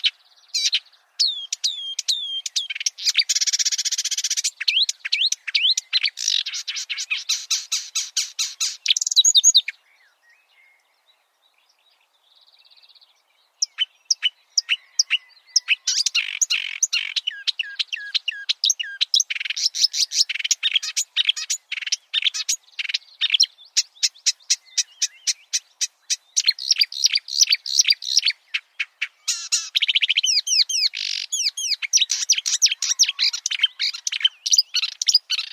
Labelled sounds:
Marsh Warbler (Acrocephalus palustris)
- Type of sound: song